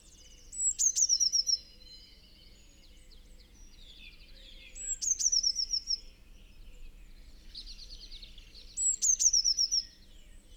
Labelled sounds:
Eurasian Blue Tit (Cyanistes caeruleus)
- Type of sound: song
- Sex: male
- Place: Ryedale District (near Helperthorpe), North Yorkshire, England, United Kingdom
- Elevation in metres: 80
- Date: 2014-04-10 05:51